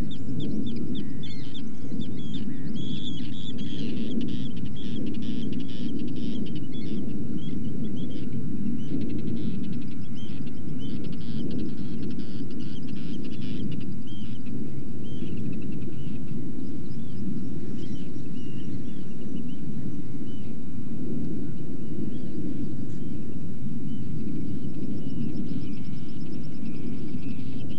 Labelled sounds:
Arctic Tern (Sterna paradisaea)
- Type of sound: flight call